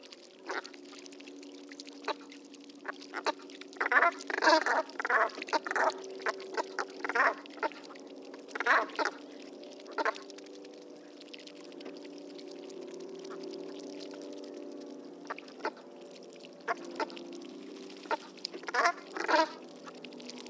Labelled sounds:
Brant Goose (Branta bernicla)
- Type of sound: call
- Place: Guérande, Loire-Atlantique, Pays de la Loire, France
- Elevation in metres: 0
- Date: 2021-01-17 15:50